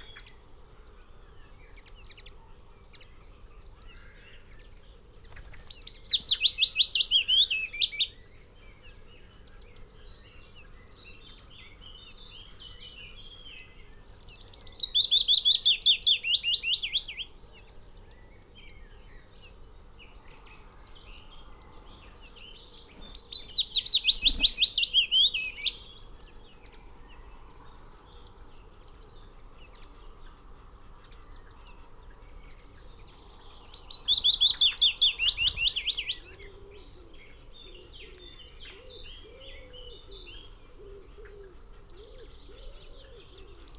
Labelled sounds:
Willow Warbler (Phylloscopus trochilus)
- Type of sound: song